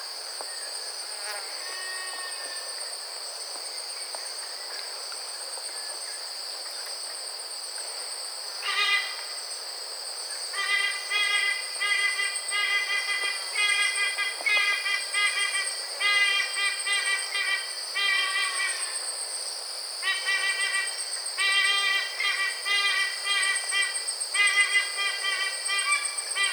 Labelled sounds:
Yellow-casqued Hornbill (Ceratogymna elata)
- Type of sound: call
- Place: Jemberem, Bedanda, Tombali, Guinea-Bissau
- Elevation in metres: 30
- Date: 2023-06-07 18:30